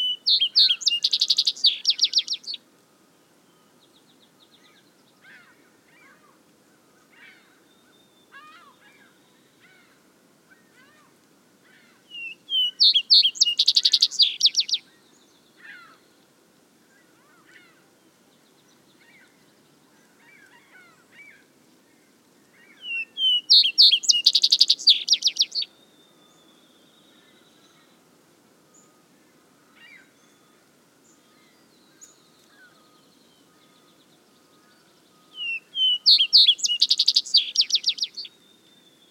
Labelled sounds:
Vesper Sparrow (Pooecetes gramineus)
- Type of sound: song